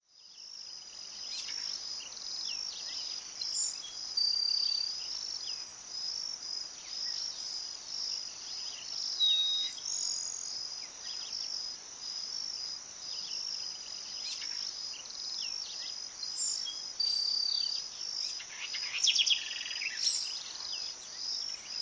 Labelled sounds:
Grassland Sparrow (Ammodramus humeralis)
- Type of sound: song
- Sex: male
- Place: Ubatuba. Ubatumirim, Brazil
- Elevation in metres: 5
- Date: 2017-11-05 08:09
- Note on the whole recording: Registro muito importante por se tratar de uma espécie incomum para o município (constava um único registro em 2012) . Encontrado vocalizando na vegetação baixa de capim , à 150 metros da praia, numa área aberta do ameaçado Ubatumirim . Estava aparentemente sozinho , pois nenhum outro indivíduo foi encontrado no local , indicando movimento de migração sazonal . A ave se ocultava no capim baixo , e às vezes empoleirava em galhos expostos ou hastes florais de capim para vocalizar . Nesta gravação , a ave pousou num galho exposto . Gravei até ele parar de cantar , perdendo apenas os primeiros segundos . Houve depois o uso do playback , e a ave demonstrou grande interesse , por isso acredito que seja um macho . Era um dia bastante nublado , com eminente precipitação de chuva . O local onde foi registrado havia passado por uma queimada há poucos dias , e a vegetação ainda estava em recuperação